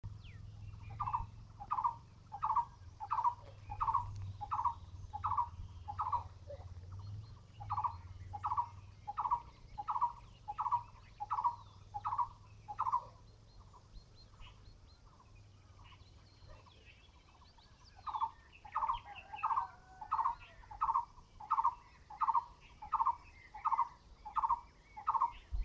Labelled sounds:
Blue-throated Barbet (Psilopogon asiaticus)
- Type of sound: call, song
- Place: Shanti Stupa, Pokhara, Nepal
- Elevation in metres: 1200
- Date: 2017-04-09 06:19